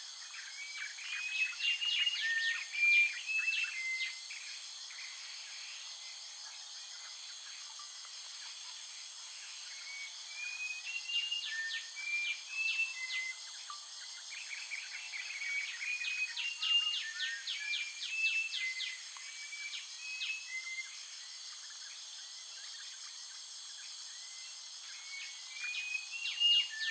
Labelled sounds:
Sooty-capped Babbler (Malacopteron affine)
- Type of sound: call
- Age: adult
- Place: Johor, Panti Forest Reserve, Bunker Trail, Malaysia
- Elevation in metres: 10
- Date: 2023-06-18 08:00